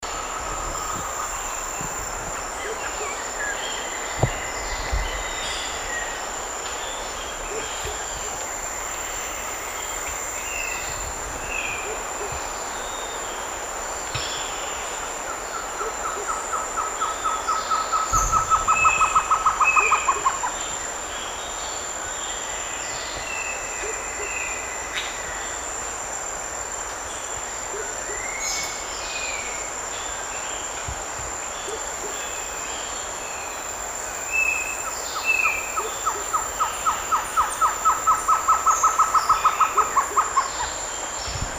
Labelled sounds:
Baird's Trogon (Trogon bairdii)
- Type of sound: song
- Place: Bosque del Rio Tigre, Costa Rica
- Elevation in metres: 130
- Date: 2013-12-27 09:00